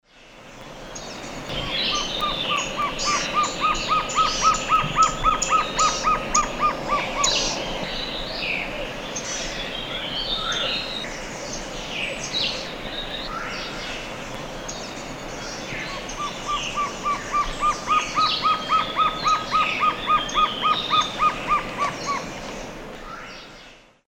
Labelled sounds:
Gartered Trogon (Trogon caligatus)
- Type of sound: song
- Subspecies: concinnus
- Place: Guayas: Quebrada Honda, Ecuador
- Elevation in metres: 150